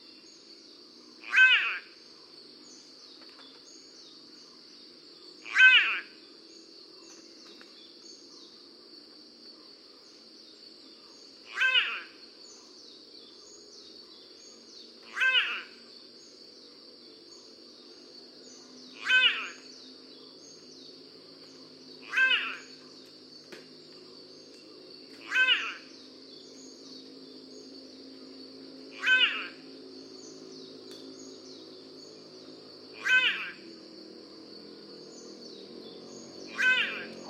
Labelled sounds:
Flores Crow (Corvus florensis)
- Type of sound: call
- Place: Kota Komba, Kabupaten Manggarai Timur, Nusa Tenggara Timur, Indonesia
- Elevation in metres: 180
- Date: 2017-06-30 06:00